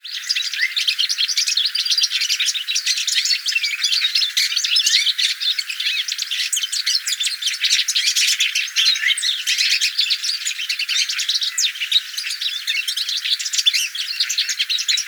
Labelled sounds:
Black-chinned Siskin (Spinus barbatus)
- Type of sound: song
- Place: El Rodado (San Gabriel), Cordillera, Región Metropolitana, Chile
- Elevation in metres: 1300
- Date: 2015-09-26 17:30
- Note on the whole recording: Collective calls and songs